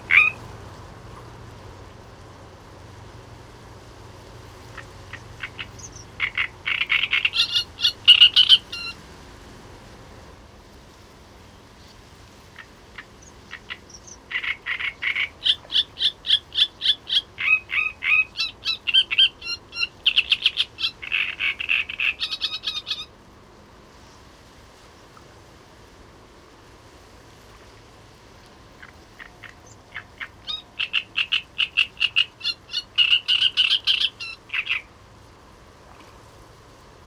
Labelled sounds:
Great Reed Warbler (Acrocephalus arundinaceus)
- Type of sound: song